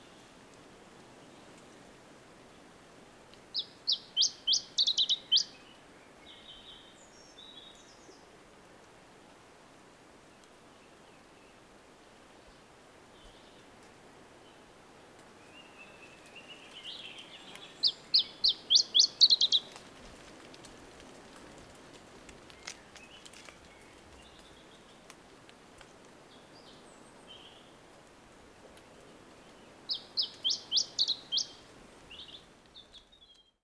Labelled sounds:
Iberian Chiffchaff (Phylloscopus ibericus)
- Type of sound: song